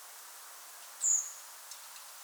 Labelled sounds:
Redwing (Turdus iliacus)
- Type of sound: flight call, nocturnal flight call, short call
- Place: Hov, Uppsala, Uppsala län, Sweden
- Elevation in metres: 30
- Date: 2021-10-14 04:04